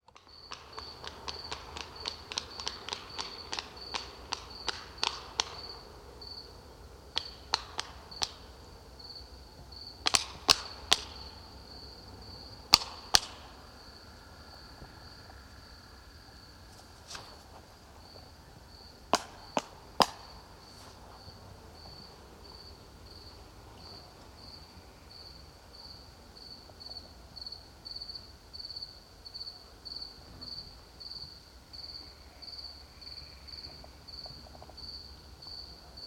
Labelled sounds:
European Nightjar (Caprimulgus europaeus)
- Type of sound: song, wings clapping
- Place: Gmina Kadzidło (near Karaska), ostrołęcki, Mazowieckie, Poland
- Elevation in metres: 120
- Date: 2021-06-07 22:30